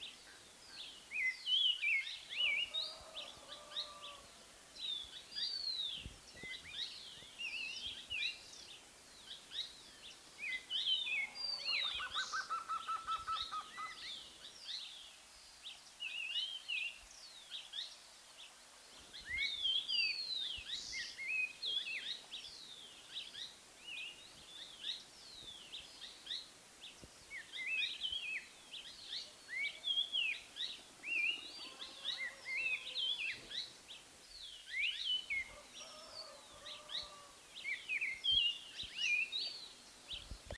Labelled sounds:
Great Thrush (Turdus fuscater)
- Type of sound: song